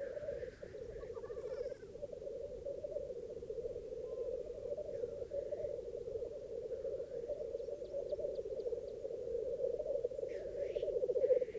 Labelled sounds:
Black Grouse (Lyrurus tetrix)
- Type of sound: display